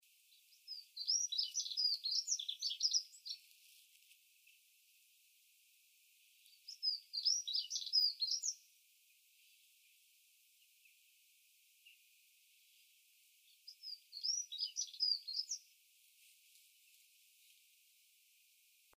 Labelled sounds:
Dunnock (Prunella modularis)
- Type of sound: song
- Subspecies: occidentalis
- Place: Seaton Delaval, Northumberland, United Kingdom
- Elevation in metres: 36
- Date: 2012-02-14 07:30